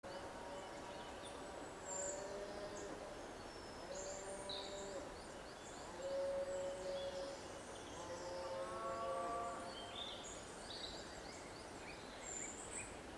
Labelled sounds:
Eurasian Treecreeper (Certhia familiaris)
- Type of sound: call
- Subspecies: caucasica
- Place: Lerik, Ardabil Province, Azerbaijan
- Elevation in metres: 1100
- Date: 2019-04-05 18:00